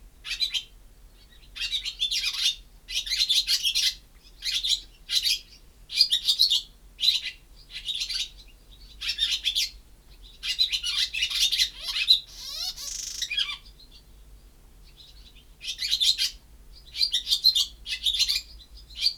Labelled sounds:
Barn Swallow (Hirundo rustica)
- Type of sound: call